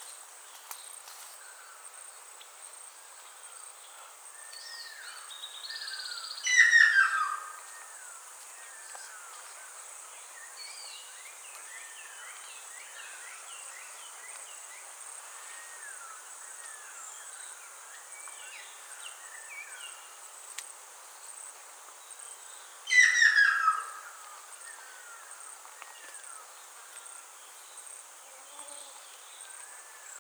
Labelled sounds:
Giant Coua (Coua gigas)
- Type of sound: song